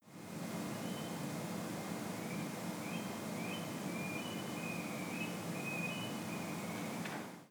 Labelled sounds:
Eurasian Stone-curlew (Burhinus oedicnemus)
- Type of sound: nocturnal flight call
- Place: Cordes-sur-Ciel, Tarn, Occitanie, France
- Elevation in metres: 280
- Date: 2021-03-10 22:55
- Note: High-pass filtered (250Hz, 6dB). d100 + em172